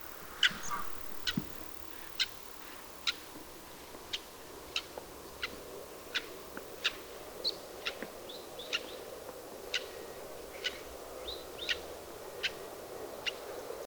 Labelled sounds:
Eurasian Tree Sparrow (Passer montanus)
- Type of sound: flight call
- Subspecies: montanus
- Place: Werbeliner See, Sachsen, Germany
- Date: 2017-09-22